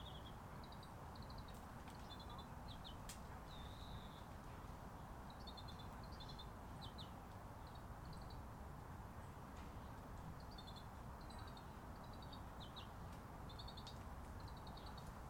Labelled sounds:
Grey-capped Greenfinch (Chloris sinica)